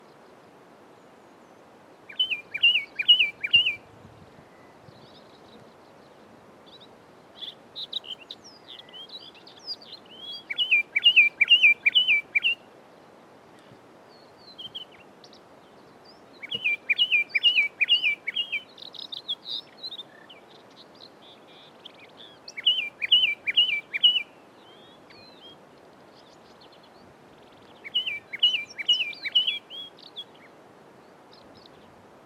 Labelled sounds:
Grey Tit (Melaniparus afer)
- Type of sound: song
- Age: adult
- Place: Aberdeen Plain, Western District, Eastern Cape, South Africa
- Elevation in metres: 460
- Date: 2020-02-08 07:30
- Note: Bird heard calling from a narrow drainage line in the southern Karoo in mid summer while it was foraging in bushes